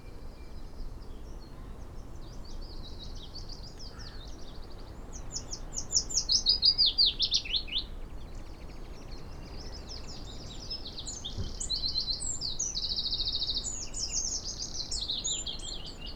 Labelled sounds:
Willow Warbler (Phylloscopus trochilus)
- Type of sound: song